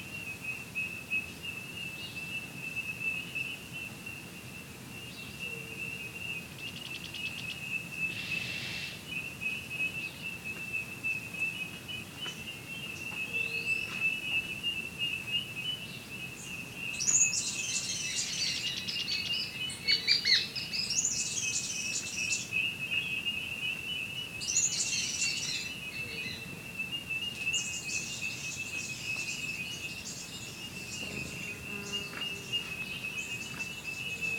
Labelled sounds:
Yellow-bellied Chat-Tyrant (Silvicultrix diadema)
- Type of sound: call